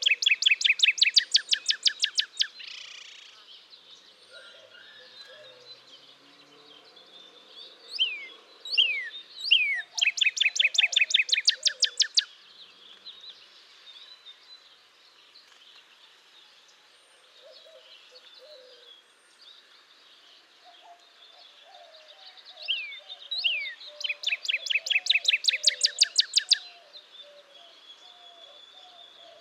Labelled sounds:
Northern Cardinal (Cardinalis cardinalis)
- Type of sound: song